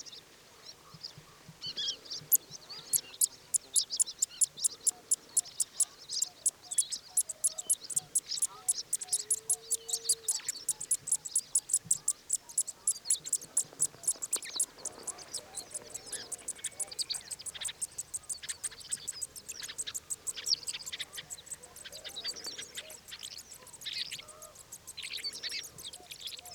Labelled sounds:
Pere David's Snowfinch (Pyrgilauda davidiana)
- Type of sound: flight call